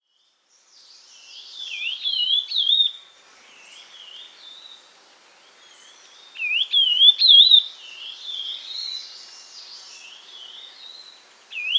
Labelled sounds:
Bar-throated Minla (Actinodura strigula)
- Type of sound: song
- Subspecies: castanicauda
- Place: Doi Inthanon National Park, Summit, Thailand
- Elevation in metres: 2500
- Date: 2021-03-27 07:54